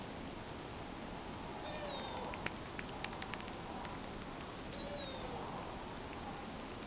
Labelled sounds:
Long-eared Owl (Asio otus)
- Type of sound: call, descending call
- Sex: female
- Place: Chavenay, Yvelines, Île-de-France, France
- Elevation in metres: 80
- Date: 2020-04-04 03:00